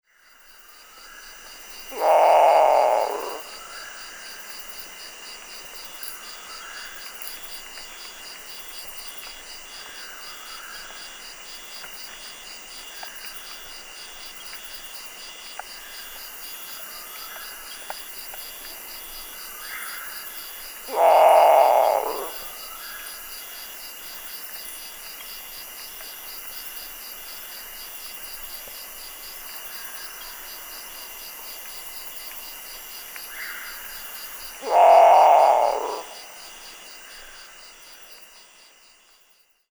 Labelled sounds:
Great Potoo (Nyctibius grandis)
- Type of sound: canto
- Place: Reserva Florestal Humaitá, Brazil
- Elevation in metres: 180
- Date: 2018-07-18 20:00